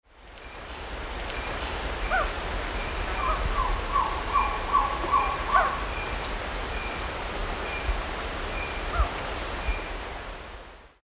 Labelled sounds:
Choco Trogon (Trogon comptus)
- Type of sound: call, song
- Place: Esmeraldas: Playa de Oro, village and vicinity, Río Santiago, Ecuador
- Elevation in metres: 450
- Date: 1997-06-22